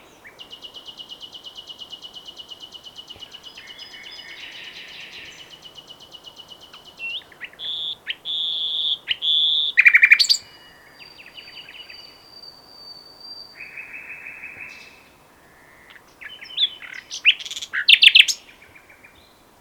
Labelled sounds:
Common Nightingale (Luscinia megarhynchos)
- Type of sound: song